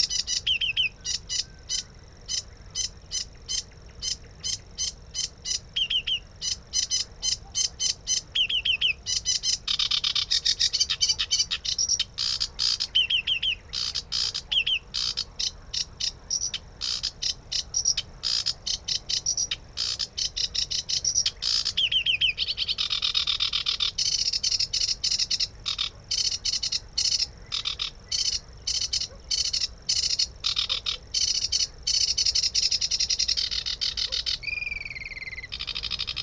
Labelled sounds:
Sedge Warbler (Acrocephalus schoenobaenus)
- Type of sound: song